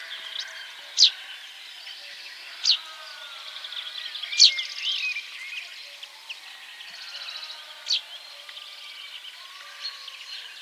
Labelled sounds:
Common Chaffinch (Fringilla coelebs)
- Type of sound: begging call
- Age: juvenile
- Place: Forêt Domaniale des Trois Pignons (near Arbonne-la-Forêt), Seine-et-Marne, Île-de-France, France
- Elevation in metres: 70
- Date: 2019-05-19 07:00